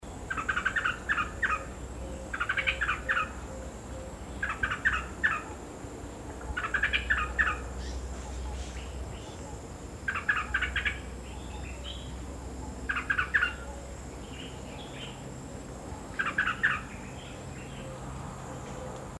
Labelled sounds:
Little Greenbul (Eurillas virens)
- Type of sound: call, song
- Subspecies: erythroptera
- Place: Abuko Nature Reserve, Gambia
- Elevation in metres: 15